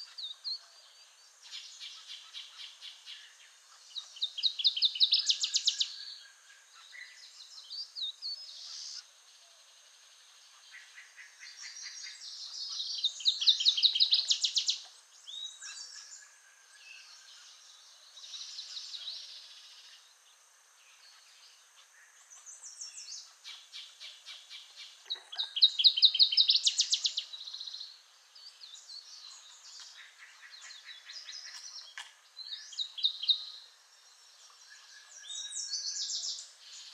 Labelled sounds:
Northern Waterthrush (Parkesia noveboracensis)